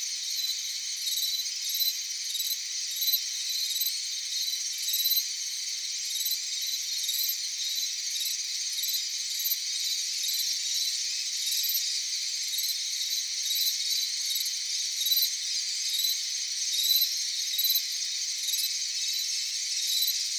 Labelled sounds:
Amur Falcon (Falco amurensis)
- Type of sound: call